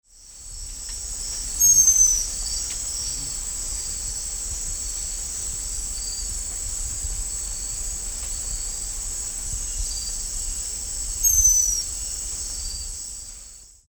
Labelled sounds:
White-whiskered Puffbird (Malacoptila panamensis)
- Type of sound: call
- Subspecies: poliopis
- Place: Esmeraldas: Gualpi de Ónzole, Río Ónzole, Ecuador